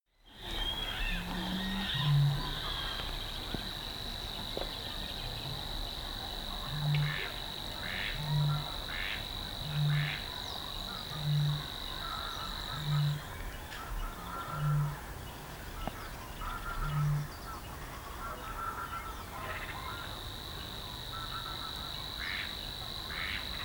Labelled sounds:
Savi's Warbler (Locustella luscinioides)
- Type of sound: song
- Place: Minsmere RSPB, Suffolk, United Kingdom
- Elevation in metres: 0
- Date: 2018-04-13 20:00